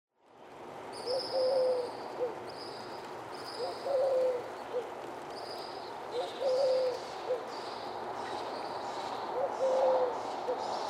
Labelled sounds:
Eurasian Collared Dove (Streptopelia decaocto)
- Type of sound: flight call, song
- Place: Tavernier Towne II Shopping Center, Monroe County, Florida, United States
- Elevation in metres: 0
- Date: 2014-07-06 07:04